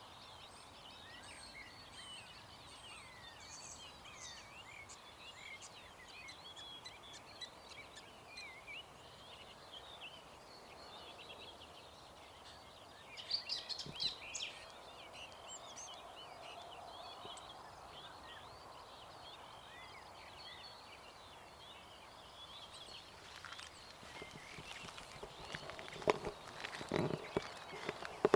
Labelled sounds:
Eurasian Blackcap (Sylvia atricapilla)
- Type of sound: song